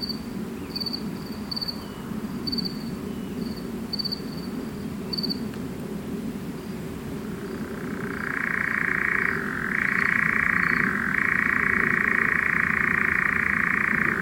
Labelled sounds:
European Nightjar (Caprimulgus europaeus)
- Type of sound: song